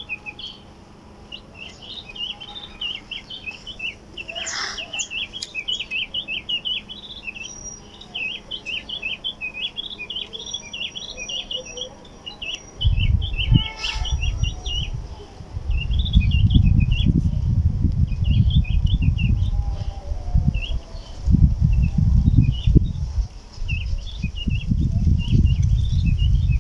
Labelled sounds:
Senegal Eremomela (Eremomela pusilla)
- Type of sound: song